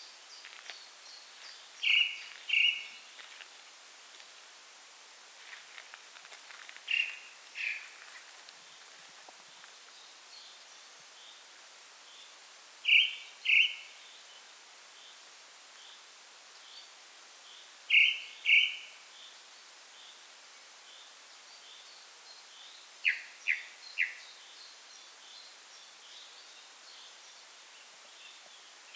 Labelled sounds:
Ring Ouzel (Turdus torquatus)
- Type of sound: call